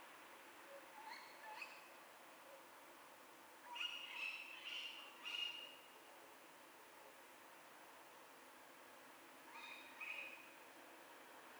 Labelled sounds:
Tawny Owl (Strix aluco)
- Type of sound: alarm call, call, flight call, nocturnal flight call
- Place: Vigo, Pontevedra, Galicia, Spain
- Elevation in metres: 40
- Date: 2023-10-10 02:47